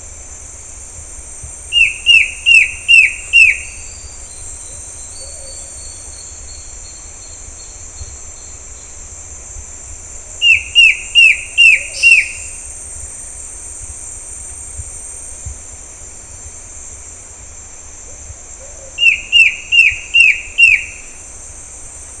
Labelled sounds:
Black-headed Antbird (Percnostola rufifrons)
- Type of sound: song
- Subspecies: subcristata
- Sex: male
- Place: Presidente Figueiredo, Presidente Figueiredo, Amazonas, Brazil
- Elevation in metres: 110
- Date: 2017-11-06 08:00